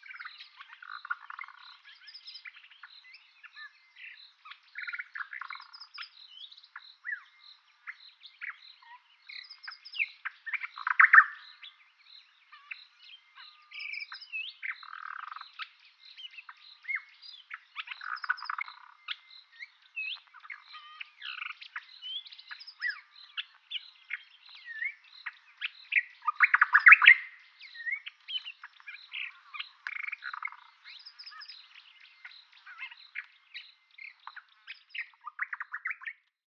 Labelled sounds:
Eastern Nicator (Nicator gularis)
- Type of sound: song